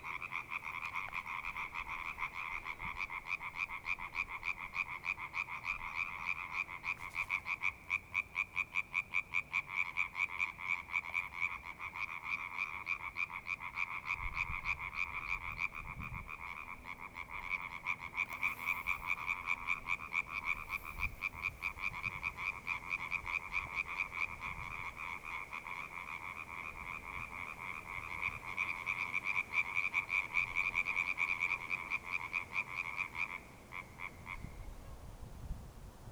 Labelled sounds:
Common Tree Frog (Hyla arborea)
- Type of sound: advertisement call
- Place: Kiesgrube Tettnanger Wald Tettnang Bodenseekreis FN, Baden-Württemberg, Germany
- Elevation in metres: 420
- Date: 2023-05-18 22:00